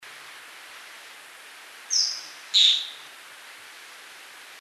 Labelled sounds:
Red-headed Manakin (Ceratopipra rubrocapilla)
- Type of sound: call
- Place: Estação Ecológica de Murici, Murici, Alagoas, Brazil
- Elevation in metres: 550
- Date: 2017-10-28 6:31
- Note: DCB 739-4d